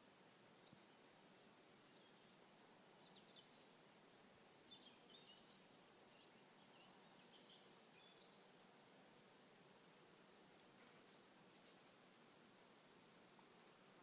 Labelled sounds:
Cirl Bunting (Emberiza cirlus)